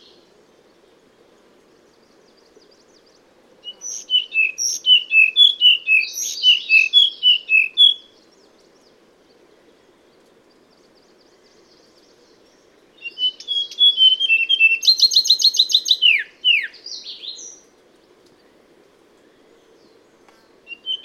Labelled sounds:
Chinese Blue Flycatcher (Cyornis glaucicomans)
- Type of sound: song